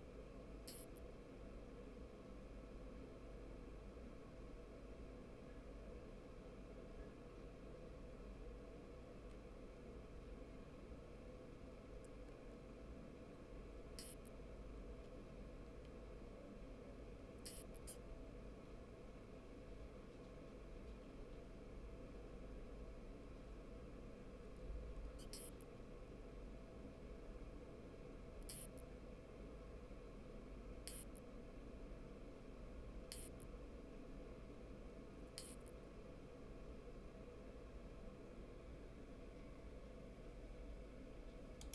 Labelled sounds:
More-modest Plump Bush-cricket (Isophya modestior)
- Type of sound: calling song